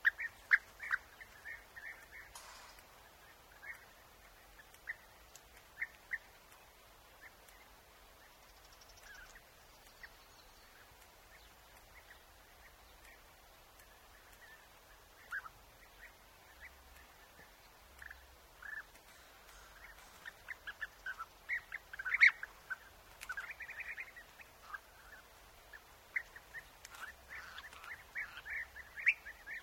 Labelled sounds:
European Bee-eater (Merops apiaster)